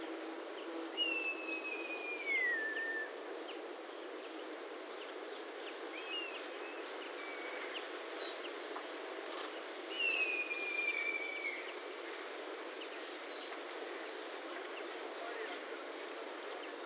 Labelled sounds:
Red Kite (Milvus milvus)
- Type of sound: call
- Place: Aghione, Haute-Corse, Corse, France
- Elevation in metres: 70
- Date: 2021-03-01 10:30